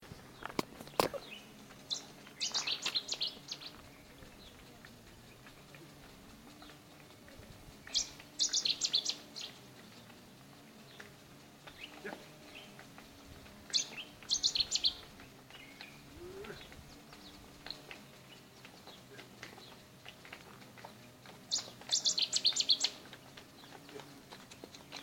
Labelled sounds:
Cetti's Warbler (Cettia cetti)
- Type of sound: song
- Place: Tehran, Shemiranat, Tehran Province, Iran
- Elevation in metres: 1700
- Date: 2019-04-15 08:00
- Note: the sound is a cut sample of a longer s similar sound. the area is a mountain park with different plants. this bird sits mainly on medium height trees or seldom between or under shrubs. it seems to be shy so that as soon as you go just near. it flies up. it is a little passerriforms difficult to see among the branches because of similar colour. i think it keeps its tail in upright position sitting on the ground once shortly able to see!